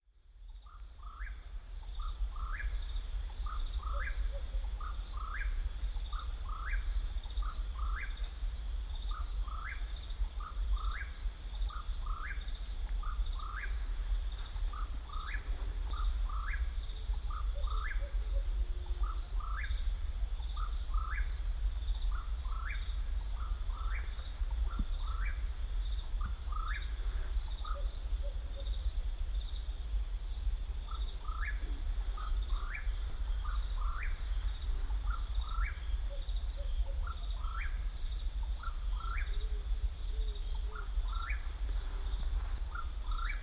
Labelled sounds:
Mexican Whip-poor-will (Antrostomus arizonae)
- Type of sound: call
- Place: Cave Creek Ranch, Portal, Cochise County, Arizona, United States
- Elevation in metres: 1500
- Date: 2017-05-09 01:30
- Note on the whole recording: Listen behind the whip-poor-will for three owls: Great Horned, Whiskered Screech-Owl and Western Screech-Owl. Cochise County, and Cave Creek Canyon claim the greatest diversity of owls in North America